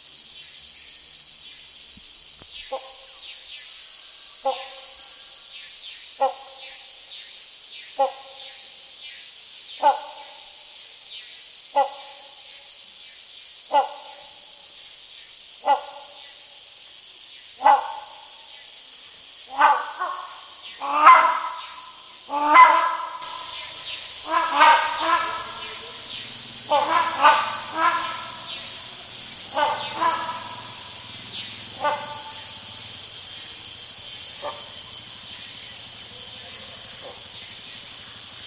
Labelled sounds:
Rhinoceros Hornbill (Buceros rhinoceros)
- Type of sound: call